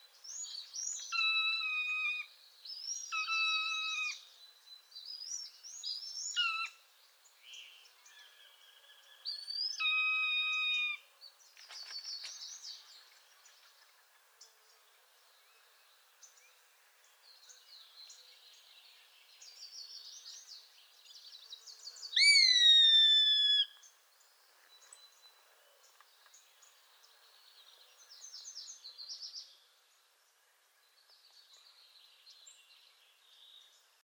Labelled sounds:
Grey Hawk (Buteo plagiatus)
- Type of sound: call